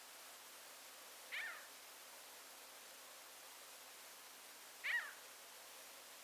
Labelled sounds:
Mediterranean Gull (Ichthyaetus melanocephalus)
- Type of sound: nocturnal flight call
- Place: Arrondissement de Chinon (near Savigné-sur-Lathan), Indre-et-Loire, Centre-Val de Loire, France
- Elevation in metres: 90
- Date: 2022-03-09 23:30